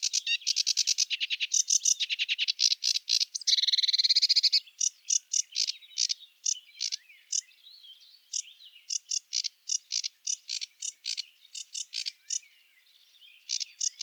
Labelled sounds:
Sedge Warbler (Acrocephalus schoenobaenus)
- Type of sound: song